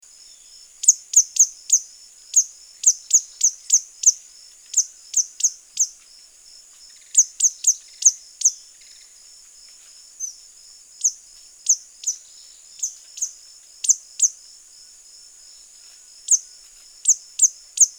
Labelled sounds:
Ornate Stipplethroat (Epinecrophylla ornata)
- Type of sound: call
- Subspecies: saturata
- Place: Miazi, Zamora-Chinchipe, Ecuador
- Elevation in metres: 950
- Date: 2011-08-14 16:00